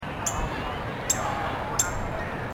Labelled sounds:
Northern Cardinal (Cardinalis cardinalis)
- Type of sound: call
- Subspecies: cardinalis
- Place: The Ramble (near New York), New York County, New York, United States
- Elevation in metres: 30
- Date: 2019-10-23 13:00